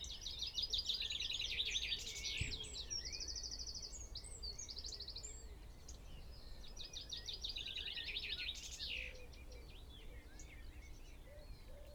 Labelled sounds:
Willow Warbler (Phylloscopus trochilus)
- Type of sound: song